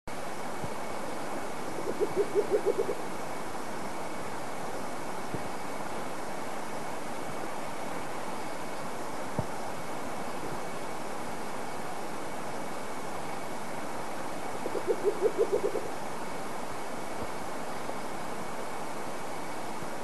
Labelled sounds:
Band-bellied Owl (Pulsatrix melanota)
- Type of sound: song
- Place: Montana Negra: Camp I, s. Cordillera del Condor, Cajamarca, Peru
- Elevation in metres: 1650
- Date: 2002-05-31
- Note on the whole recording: duet? after 50 s